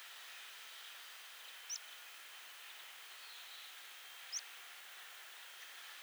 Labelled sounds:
Meadow Pipit (Anthus pratensis)
- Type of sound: nocturnal flight call
- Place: Plaça Vila VNG - Catalunya, Spain
- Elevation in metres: 20
- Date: 2022-10-08 06:45